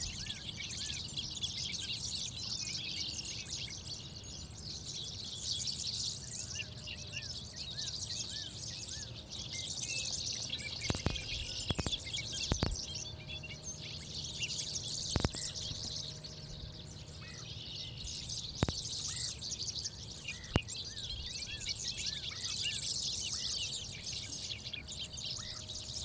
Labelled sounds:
Dickcissel (Spiza americana)
- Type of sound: song
- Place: 1 (near Shreveport), Caddo Parish, Louisiana, United States
- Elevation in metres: 60
- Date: 2015-05-03 07:41
- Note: Fol xc277946. Slightly farther north